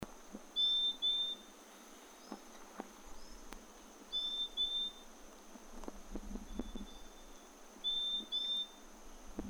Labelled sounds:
Purple-throated Euphonia (Euphonia chlorotica)
- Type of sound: song
- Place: Inocência, Inocência, Mato Grosso do Sul, Brazil
- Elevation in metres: 500
- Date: 2012-01-12 07:00
- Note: FNJV 29520 - Casa da Floresta